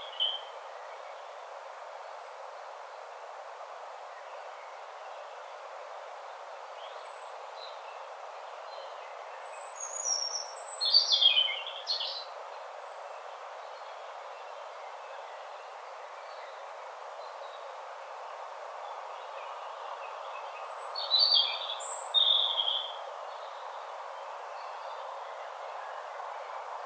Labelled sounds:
European Robin (Erithacus rubecula)
- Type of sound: song